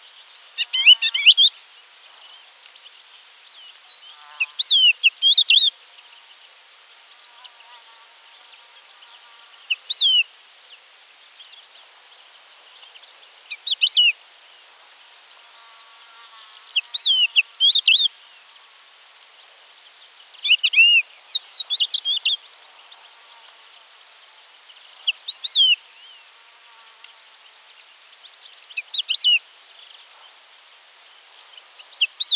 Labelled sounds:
Thekla's Lark (Galerida theklae)
- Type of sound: flight call, imitation, song
- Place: Tudela (near Ablitas), Navarra, Navarra, Spain
- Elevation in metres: 380
- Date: 2018-07-03 07:00